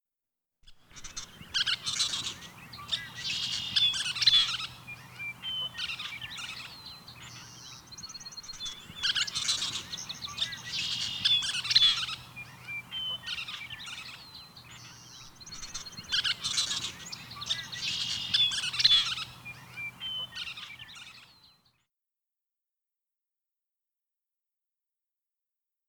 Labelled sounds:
Western Kingbird (Tyrannus verticalis)
- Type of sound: song
- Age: adult
- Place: Potholes Reservior, Washington, United States
- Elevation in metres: 300
- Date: 1990-05-23 10:00
- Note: Stereo. Two Sennheiser mics using an analog cassette recorder